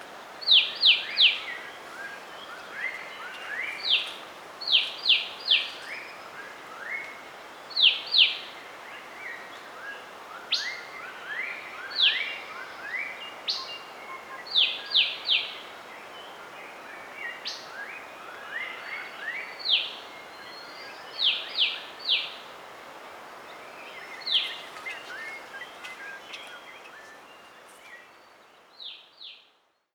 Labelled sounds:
Buff-breasted Babbler (Pellorneum tickelli)
- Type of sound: song